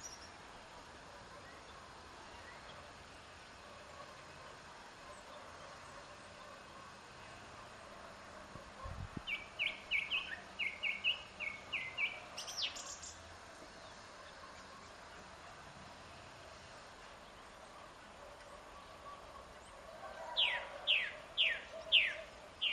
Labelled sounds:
Song Thrush (Turdus philomelos)
- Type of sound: song